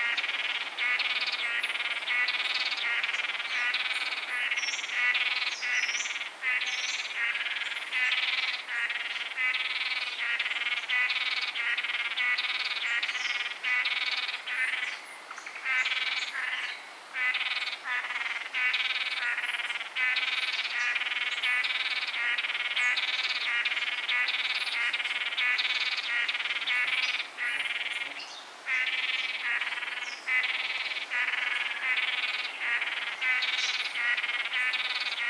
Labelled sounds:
Blue-backed Manakin (Chiroxiphia pareola)
- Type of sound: song